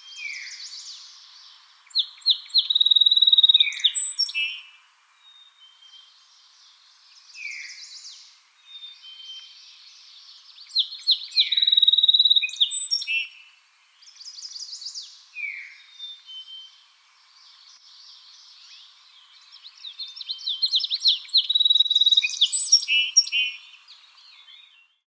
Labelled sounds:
Song Sparrow (Melospiza melodia)
- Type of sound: song